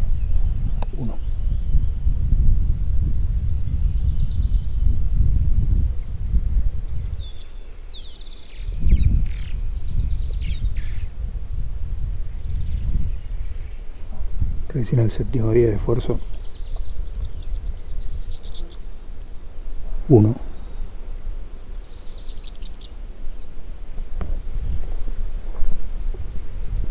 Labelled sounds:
Greater Yellow Finch (Sicalis auriventris)
- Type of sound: song